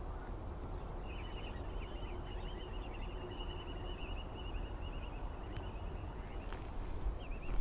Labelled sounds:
Common Redshank (Tringa totanus)
- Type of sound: alarm call, call
- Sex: female, male
- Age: adult
- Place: Brue Estuary (near Burnham-on-Sea), Somerset, England, United Kingdom
- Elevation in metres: 10
- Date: 2021-09-22 07:52